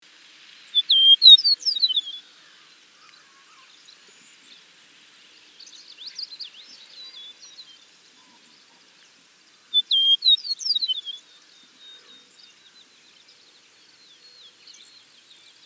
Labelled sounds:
Eastern Meadowlark (Sturnella magna)
- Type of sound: song
- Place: Afton State Park, Washington County, Minnesota, United States
- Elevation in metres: 240
- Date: 2016-06-05 5:48
- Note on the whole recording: Singing from small tree along a prairie trail. Includes several different song types. Same bird as XC320477, but calling from a different tree on the opposite side of the trail. Clear and cool morning just after sunrise